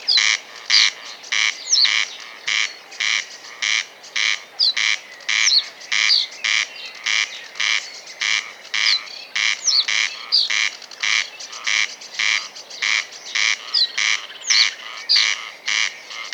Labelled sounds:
Corn Crake (Crex crex)
- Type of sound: song